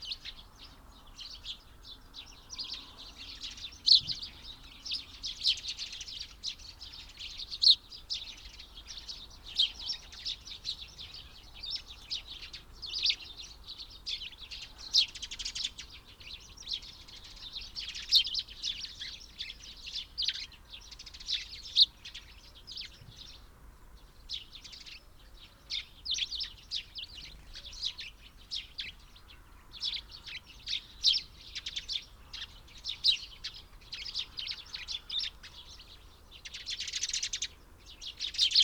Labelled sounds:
Eurasian Tree Sparrow (Passer montanus)
- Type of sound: call